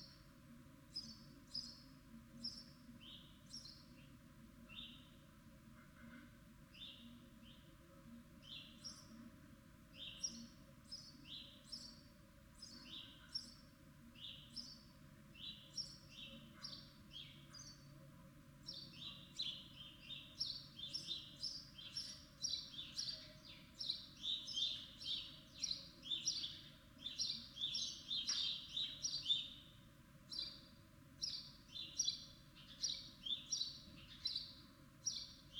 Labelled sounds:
House Sparrow (Passer domesticus)